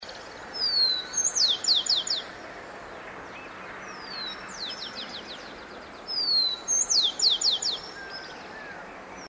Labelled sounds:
Rufous-collared Sparrow (Zonotrichia capensis)
- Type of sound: song
- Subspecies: costaricensis
- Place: Parque Universitario (PUEAR), Universidad Nacional de Loja, Loja, Ecuador
- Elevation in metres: 2300
- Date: 2012-05-12 06:15